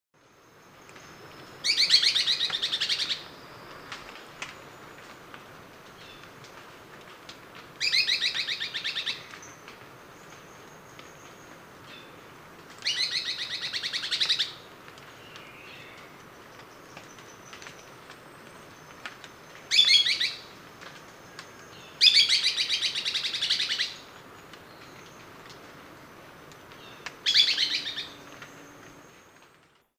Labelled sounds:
Zeledon's Antbird (Percnostola zeledoni)
- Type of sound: alarm call, alarm calls
- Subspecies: berlepschi
- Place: Esmeraldas: Río Negro Chico, S of Alto Tambo, Ecuador
- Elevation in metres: 1100